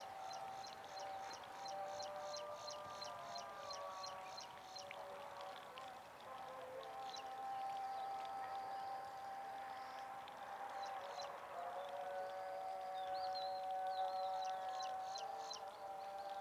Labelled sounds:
Graceful Prinia (Prinia gracilis)
- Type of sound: song
- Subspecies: hufufae
- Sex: male
- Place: Hamala, Northern Governorate, Bahrain
- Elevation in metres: 0
- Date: 2022-01-07 14:30